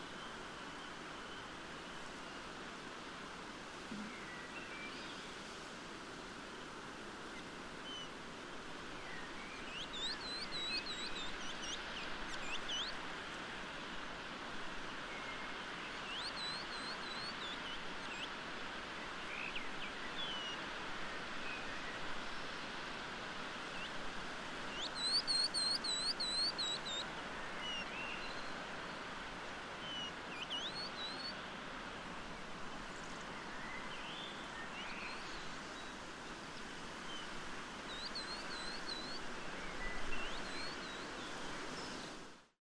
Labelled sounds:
Dusky Robin (Melanodryas vittata)
- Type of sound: song